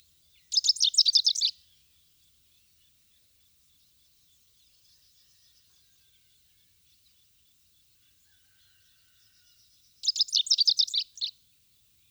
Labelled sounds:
Rufous-crowned Sparrow (Aimophila ruficeps)
- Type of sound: song
- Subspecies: australis
- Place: San Pablo Etla, San Pablo Etla, Oaxaca, Mexico
- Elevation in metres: 1700
- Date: 2023-06-28 06:44